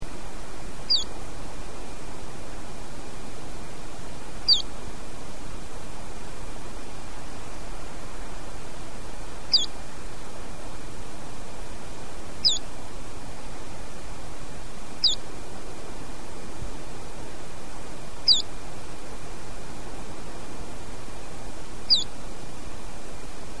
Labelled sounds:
Line-fronted Canastero (Asthenes urubambensis)
- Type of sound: alarm call
- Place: Choquetanga Valley, Pongo, near La Paz, La Paz, Bolivia
- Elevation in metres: 3650
- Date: 1993-12-02